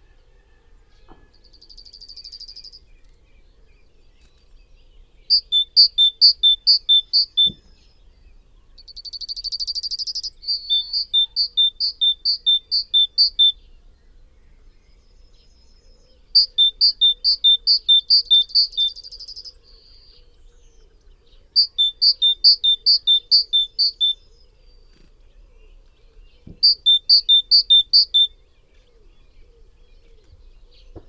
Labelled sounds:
Great Tit (Parus major)
- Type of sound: song